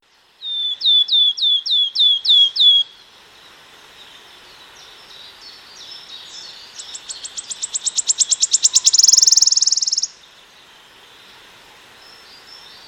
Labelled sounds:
Wood Warbler (Phylloscopus sibilatrix)
- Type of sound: call, song
- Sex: male
- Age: adult
- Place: Great Britain (near Bewdley), Worcestershire, England, United Kingdom
- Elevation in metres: 40
- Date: 2021-05-03 06:30
- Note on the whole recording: Not modified. No filters. Bird singing from Silver Birch in open broad leaved woodland